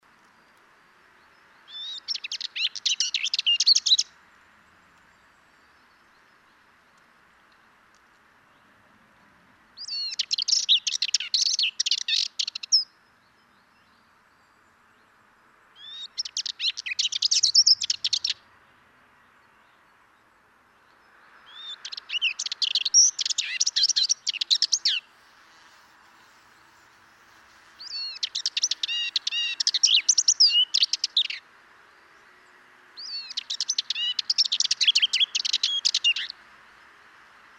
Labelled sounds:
Eastern Subalpine Warbler (Curruca cantillans)
- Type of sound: song
- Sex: male
- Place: El Bruc, Anoia, Catalunya, Spain
- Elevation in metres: 600
- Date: 2019-04-03 09:00
- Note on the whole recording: Same bird as XC465911